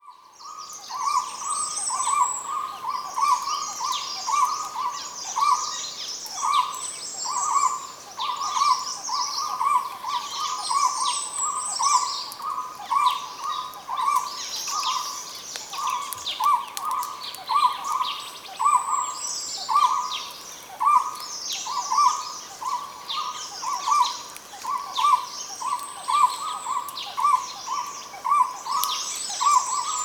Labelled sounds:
Golden-throated Barbet (Psilopogon franklinii)
- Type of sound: song
- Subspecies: ramsayi
- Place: Jeep track 2km NE of Sun Ju, Doi Lang, Thailand
- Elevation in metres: 2100
- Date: 2020-12-17 08:20
- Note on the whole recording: Two individuals singing